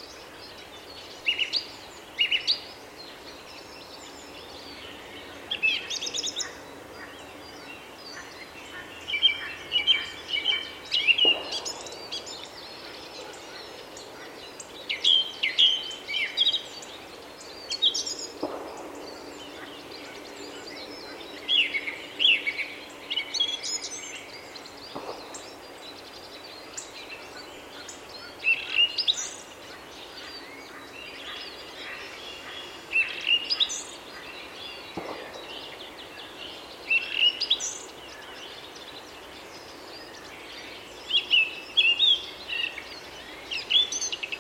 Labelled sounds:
Song Thrush (Turdus philomelos)
- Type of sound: song